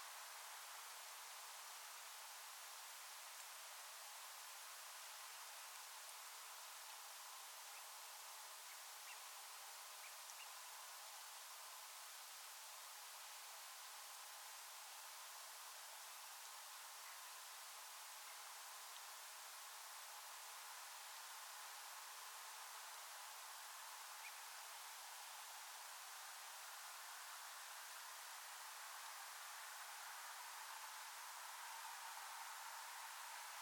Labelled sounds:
Eurasian Wigeon (Mareca penelope)
- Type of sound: nocturnal flight call